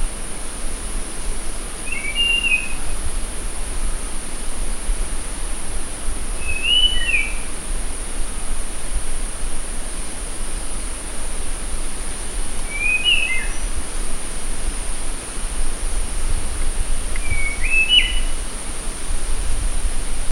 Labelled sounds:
Blue-fronted Robin (Cinclidium frontale)
- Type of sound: song